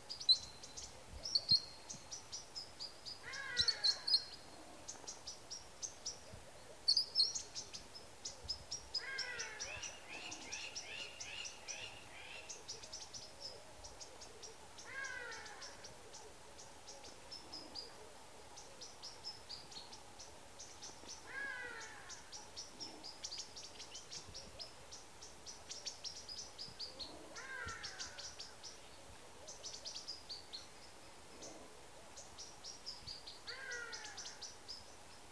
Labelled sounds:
Meyer's Parrot (Poicephalus meyeri)
- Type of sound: call